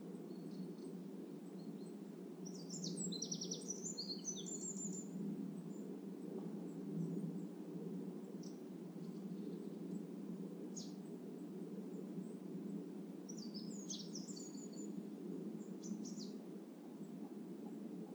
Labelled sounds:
Marsh Tit (Poecile palustris)
- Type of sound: call